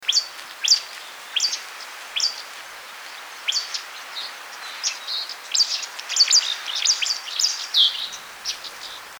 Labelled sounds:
Singing Cisticola (Cisticola cantans)
- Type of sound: call
- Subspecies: muenzneri
- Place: Malawi - Luwawa Forest Lodge area, Mzimba, Northern Region, Malawi
- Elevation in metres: 1600
- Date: 2015-11-28 14:49